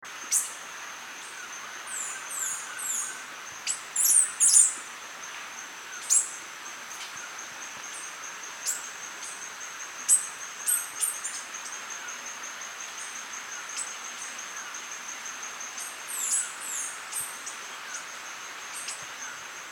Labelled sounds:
Grey-headed Tanager (Eucometis penicillata)
- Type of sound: call
- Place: Pipeline Road, Soberania NP, Panama
- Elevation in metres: 50
- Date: 2016-12-23